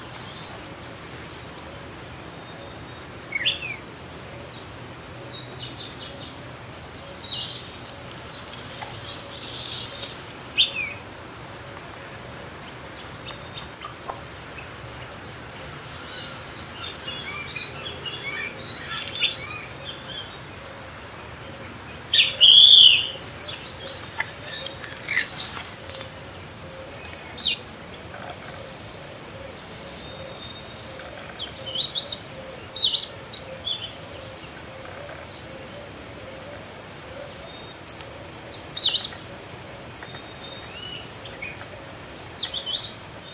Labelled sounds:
Tropical Pewee (Contopus cinereus)
- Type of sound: song
- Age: adult
- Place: Goiânia Goiás, Haras Porto Novo., Brazil
- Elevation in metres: 850
- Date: 2020-03-10 8:03